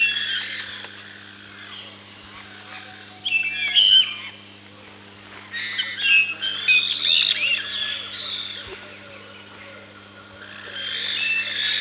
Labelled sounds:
White-bellied Parrot (Pionites leucogaster)
- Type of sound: call